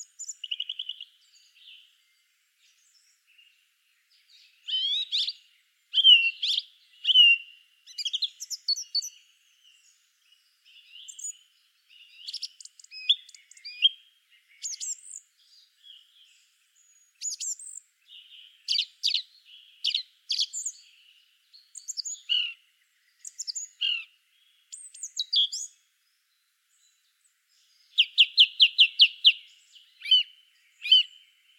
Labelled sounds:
Song Thrush (Turdus philomelos)
- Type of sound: song